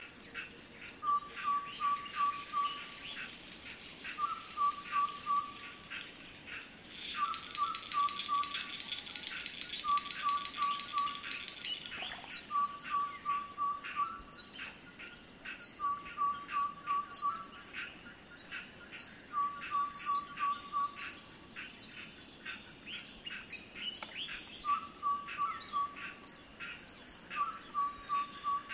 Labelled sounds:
White-spotted Flufftail (Sarothrura pulchra)
- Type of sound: song
- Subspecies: pulchra
- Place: Parc National du Banco, Ivory Coast
- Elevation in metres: 30
- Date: 2016-11-19 09:45